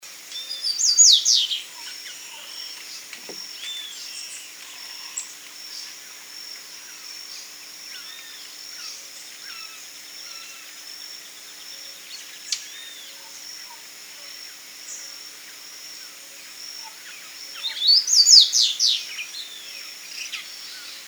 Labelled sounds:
Yellow-bellied Seedeater (Sporophila nigricollis)
- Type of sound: song
- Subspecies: nigricollis
- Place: Reserva Ecológica de Guapiaçu, RJ, Brazil
- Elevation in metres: 50
- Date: 2005-04-30 09:30